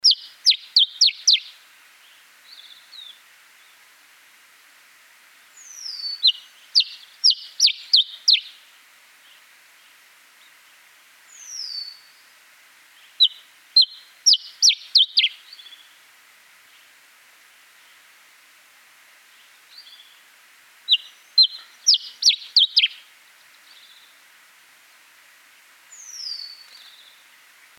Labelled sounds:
Cape Bunting (Emberiza capensis)
- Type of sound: song
- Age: adult
- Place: Houdenbek Farm campsite, Breede River DC, Cape Winelands, Western Cape, South Africa
- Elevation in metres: 1000
- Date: 2019-10-22 05:57